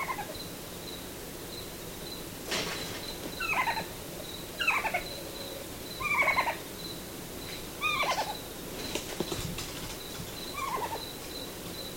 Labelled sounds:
Western Screech Owl (Megascops kennicottii)